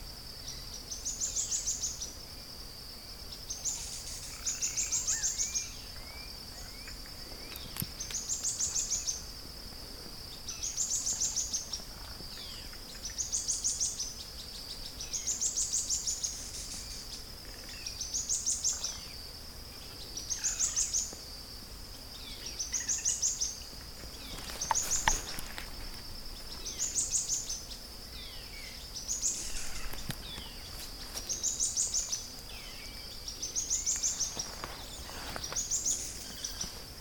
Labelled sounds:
Streaked Xenops (Xenops rutilans)
- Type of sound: song
- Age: adult
- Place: Porto Franco, Maranhão Ecopousada Brasil, Brazil
- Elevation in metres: 280
- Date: 2023-07-13 7:38
- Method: in the hand